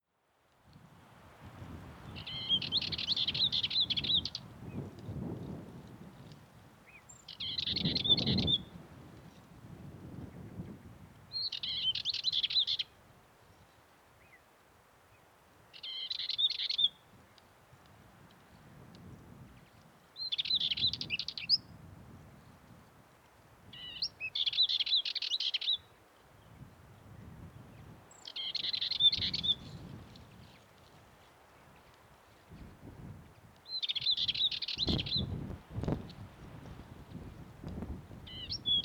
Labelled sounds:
Dartford Warbler (Curruca undata)
- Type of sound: song
- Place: Hoya de Huesca/Plana de Uesca (near Agüero), Huesca, Aragón, Spain
- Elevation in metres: 650
- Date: 2021-04-18 19:00